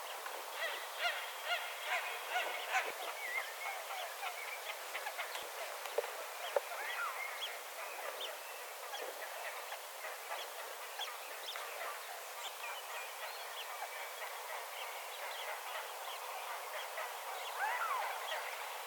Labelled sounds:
Great Crested Grebe (Podiceps cristatus)
- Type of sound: begging call, call
- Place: Gmina Rajgród (near Rajgród), grajewski, podlaskie, Poland
- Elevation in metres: 120
- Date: 2019-06-04 21:30